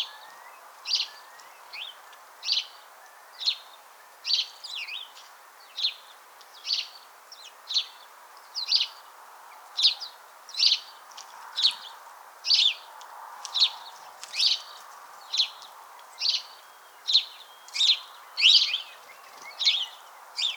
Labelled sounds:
House Sparrow (Passer domesticus)
- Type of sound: call